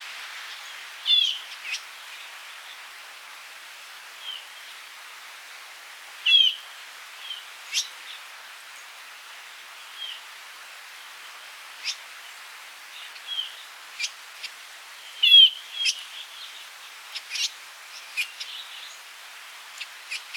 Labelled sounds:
Stripe-throated Yuhina (Yuhina gularis)
- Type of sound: call
- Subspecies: gularis
- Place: between Ulleri and Ghorepani, western region, Nepal
- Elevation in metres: 2500
- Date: 1987-01-04 12:00
- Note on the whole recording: calls of several birds